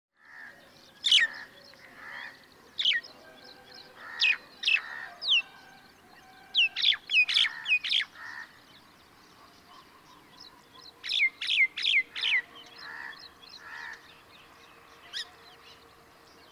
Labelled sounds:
Common Myna (Acridotheres tristis)